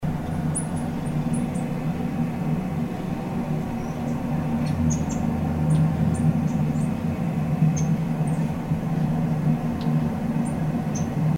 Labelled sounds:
Blue-and-black Tanager (Tangara vassorii)
- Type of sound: song
- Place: Aurora Alta_Bogota, Colombia
- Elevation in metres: 2600
- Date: 2011-12-18 08:00